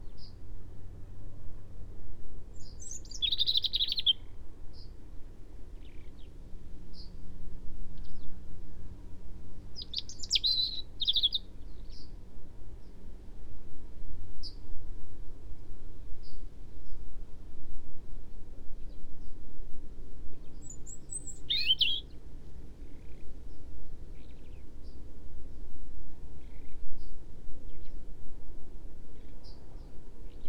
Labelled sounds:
European Robin (Erithacus rubecula)
- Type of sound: song
- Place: Ryedale District (near Helperthorpe), North Yorkshire, England, United Kingdom
- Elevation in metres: 80
- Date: 2016-10-23 09:11